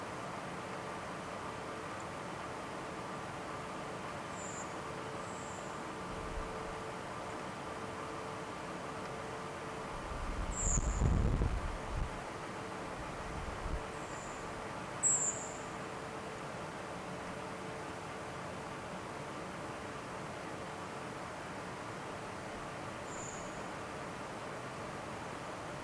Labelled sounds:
Redwing (Turdus iliacus)
- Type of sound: flight call, nocturnal flight call
- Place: Stockholm, Stockholm Municipality, Stockholms län, Sweden
- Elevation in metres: 30
- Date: 2020-09-28 03:04
- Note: Nocmig recording in central Stockholm